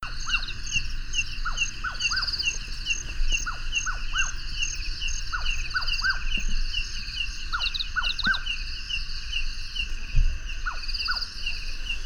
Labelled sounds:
Freckled Nightjar (Caprimulgus tristigma)
- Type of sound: song
- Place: Rwakobo Lodge, Uganda
- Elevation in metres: 1300
- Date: 2020-03-01 06:00